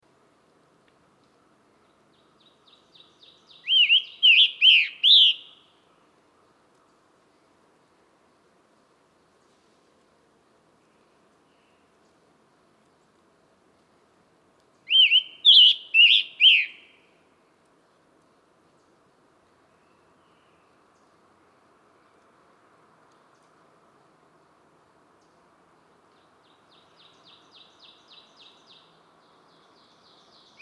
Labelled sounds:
Scarlet Tanager (Piranga olivacea)
- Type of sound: song
- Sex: male
- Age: adult
- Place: Lancy Brook Wetlands Brookline / Mason, Hillsborough County, New Hampshire, United States
- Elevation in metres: 110
- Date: 2020-05-21 10:00